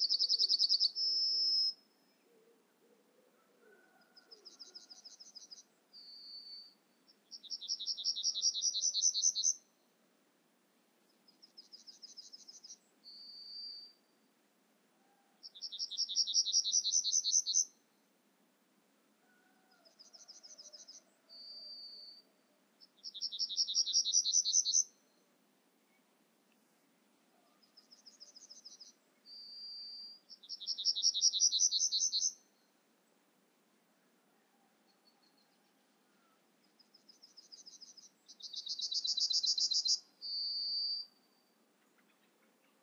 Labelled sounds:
Yellowhammer (Emberiza citrinella)
- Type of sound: song